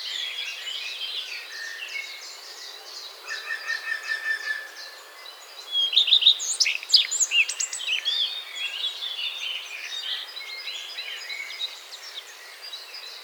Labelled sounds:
Common Redstart (Phoenicurus phoenicurus)
- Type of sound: song